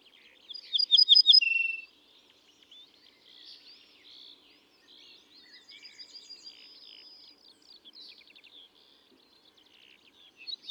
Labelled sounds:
Ortolan Bunting (Emberiza hortulana)
- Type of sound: song